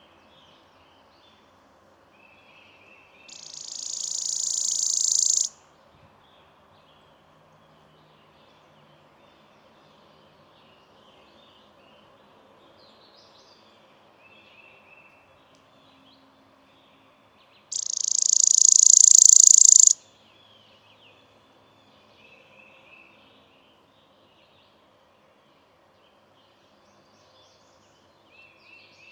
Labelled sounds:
Worm-eating Warbler (Helmitheros vermivorum)
- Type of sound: song